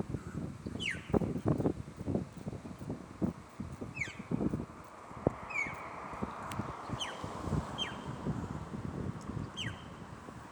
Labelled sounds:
Australasian Figbird (Sphecotheres vieilloti)
- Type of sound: song